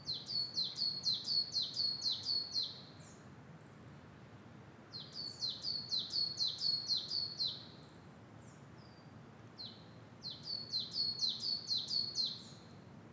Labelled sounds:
Coal Tit (Periparus ater)
- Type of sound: song